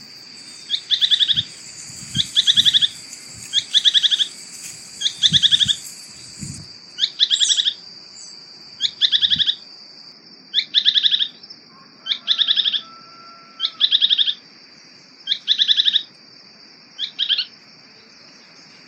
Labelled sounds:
Spix's Spinetail (Synallaxis spixi)
- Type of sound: song
- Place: Serra Negra, São Paulo, Brazil
- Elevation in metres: 1100
- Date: 2019-06-09 08:30